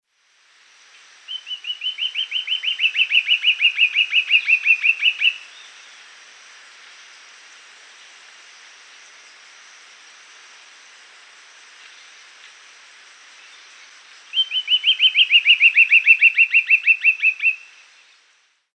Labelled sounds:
Planalto Woodcreeper (Dendrocolaptes platyrostris)
- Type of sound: song
- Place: PNIguazu, Misiones, Argentina
- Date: 1994-03-17